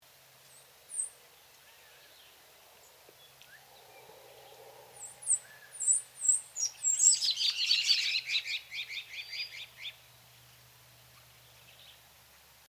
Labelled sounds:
Abert's Towhee (Melozone aberti)
- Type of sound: call, duet
- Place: Cibola National Wildlife Refuge (near Cibola), La Paz County, Arizona, United States
- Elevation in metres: 70
- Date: 2020-05-04 06:30
- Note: about 7m away in quail bush/mesquite/arrowweed scrub